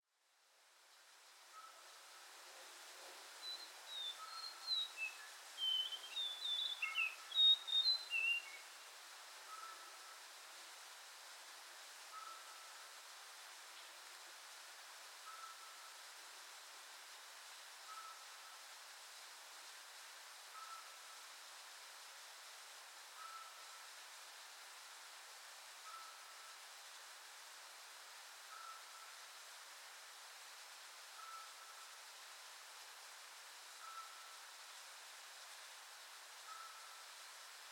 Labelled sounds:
Blue Whistling Thrush (Myophonus caeruleus)
- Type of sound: song
- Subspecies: temminckii
- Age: adult
- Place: Ekologiälyq (near Almaty), Karasay District, Almaty Province, Kazakhstan
- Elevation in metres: 1400
- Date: 2023-06-12 04:30